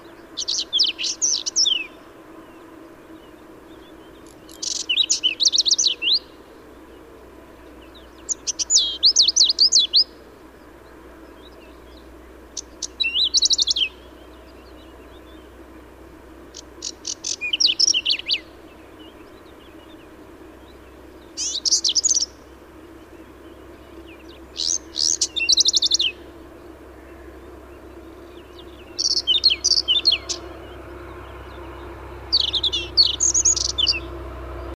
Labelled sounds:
Whinchat (Saxicola rubetra)
- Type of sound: song